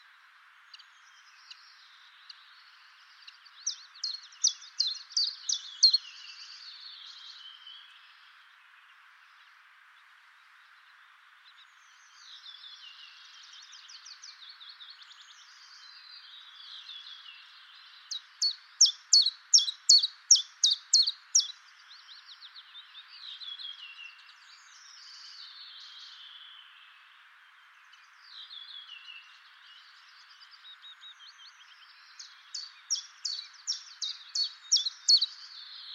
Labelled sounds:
Common Chiffchaff (Phylloscopus collybita)
- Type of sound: song
- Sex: male
- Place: Målselv, Troms, Norway
- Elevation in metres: 220
- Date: 2006-06-05 05:30